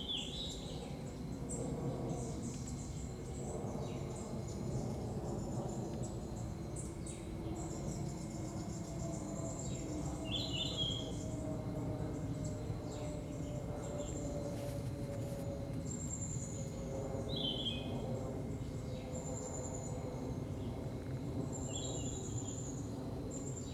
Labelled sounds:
Yellow-rumped Flycatcher (Ficedula zanthopygia)
- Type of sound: song